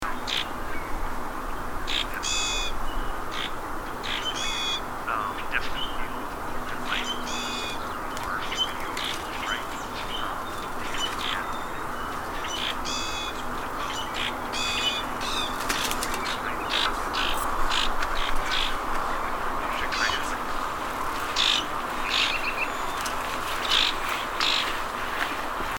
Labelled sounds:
Common Grackle (Quiscalus quiscula)
- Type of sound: call
- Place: North Saskatchewan River east bank, Saskatoon, SK, Canada
- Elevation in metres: 500
- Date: 2013-05-08 13:59